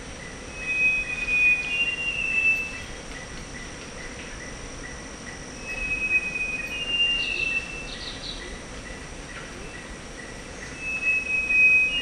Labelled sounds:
Rusty Mouse-warbler (Origma murina)
- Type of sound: song